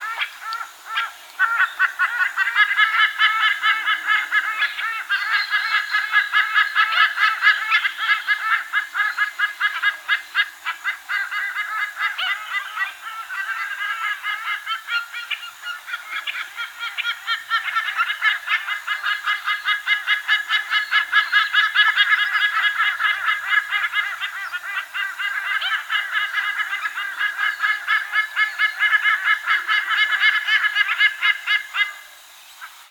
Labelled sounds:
White-bellied Sea Eagle (Haliaeetus leucogaster)
- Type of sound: call
- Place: Pitt Town Lagoon, New South Wales, Australia
- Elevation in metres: 0
- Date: 2017-02-12 07:00
- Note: Three birds